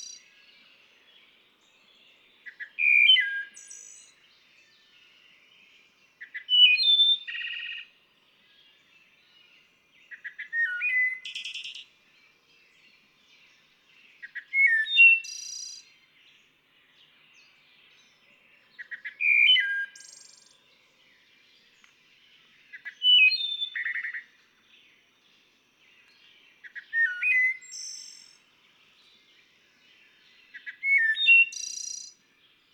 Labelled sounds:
Wood Thrush (Hylocichla mustelina)
- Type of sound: dawn song